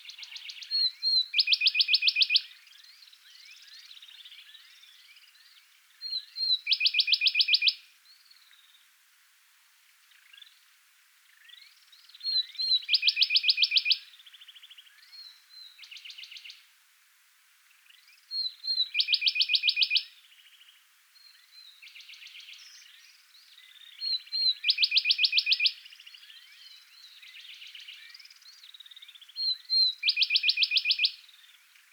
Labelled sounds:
Cinnamon Bracken Warbler (Bradypterus cinnamomeus)
- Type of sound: song
- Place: North Kinangop (near Mai Maharo), North Kinangop, Nyandarua County, Kenya
- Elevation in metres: 2900
- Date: 2022-04-11 10:00
- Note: one bird singing in the foreground, one in the background